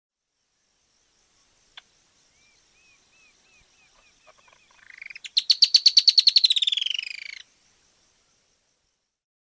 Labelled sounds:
Curve-billed Reedhaunter (Limnornis curvirostris)
- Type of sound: Song
- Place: Estancia El Potrero (alrededores Puerto Unzue), Gualeguaychu, Entre Rios, Argentina